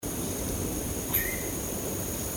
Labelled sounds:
Rufous Piha (Lipaugus unirufus)
- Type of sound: call
- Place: Resguardo Juin Puhbuur, PNN Katíos, Riosucio, Chocó, Colombia
- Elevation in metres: 150
- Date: 2018-02-02 16:00